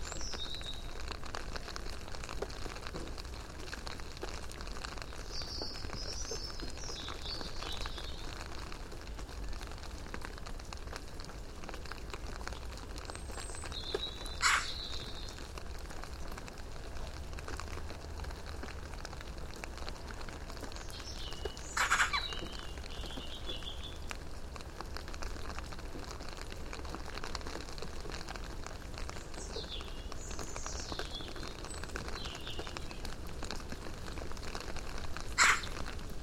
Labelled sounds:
Eurasian Magpie (Pica pica)